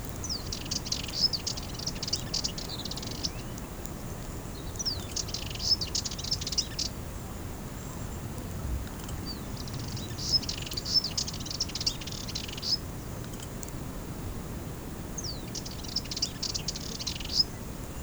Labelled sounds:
Sardinian Warbler (Curruca melanocephala)
- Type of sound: song
- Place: O Morrazo (near Cangas), Pontevedra, Galicia, Spain
- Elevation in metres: 10
- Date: 2023-05-11 19:40